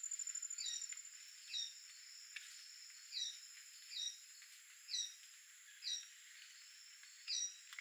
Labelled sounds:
White-whiskered Hermit (Phaethornis yaruqui)
- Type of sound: song
- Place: Luis Vargas Torres (Cab. en Playa de Oro) (near Playa de Oro), Eloy Alfaro, Esmeraldas, Ecuador
- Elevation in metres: 90
- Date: 2019-11-08 07:30
- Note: at lek